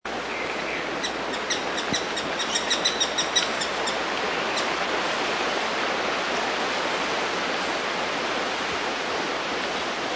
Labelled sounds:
Red-stained Woodpecker (Veniliornis affinis)
- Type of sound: call
- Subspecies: ruficeps
- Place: Parque Dois Irmãos, Recife, Pernambuco, Brazil
- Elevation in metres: 60
- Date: 2006-11-03 09:45
- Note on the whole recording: A couple singing on the canopy